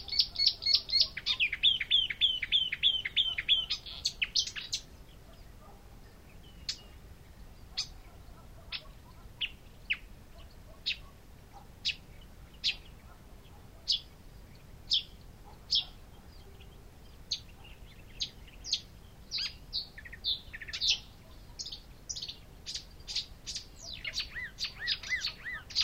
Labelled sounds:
Marsh Warbler (Acrocephalus palustris)
- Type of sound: song